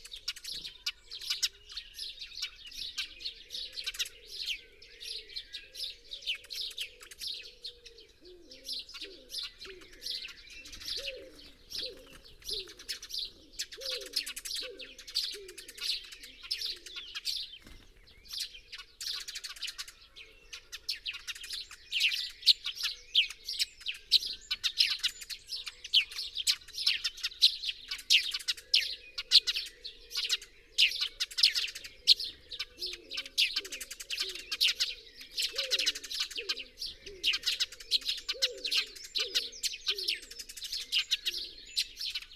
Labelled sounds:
Eurasian Tree Sparrow (Passer montanus)
- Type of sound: call